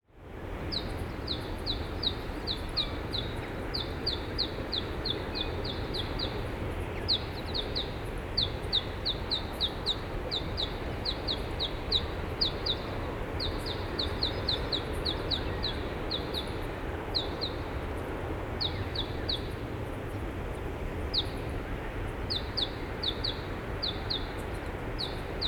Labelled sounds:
New Holland Honeyeater (Phylidonyris novaehollandiae)
- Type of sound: call
- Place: Ansons Bay, Break O'Day Council, Tasmania, Australia
- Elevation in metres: 10
- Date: 2020-11-22 08:30